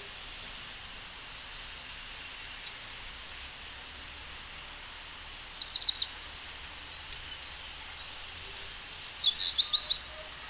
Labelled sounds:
Black Redstart (Phoenicurus ochruros)
- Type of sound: song